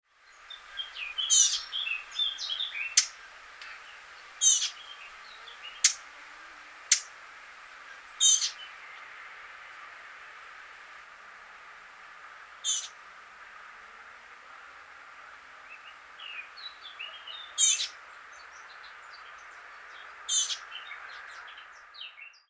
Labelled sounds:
Eurasian Blackcap (Sylvia atricapilla)
- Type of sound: call
- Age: juvenile
- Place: Gmina Lipowiec Kościelny (near Mlawa), Mława County, Masovian Voivodeship, Poland
- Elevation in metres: 140
- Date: 2014-07-07 19:30